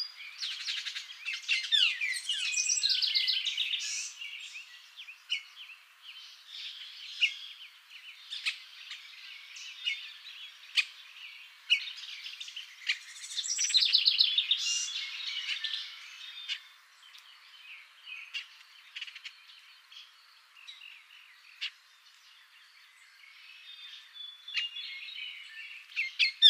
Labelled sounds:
Bullock's Oriole (Icterus bullockii)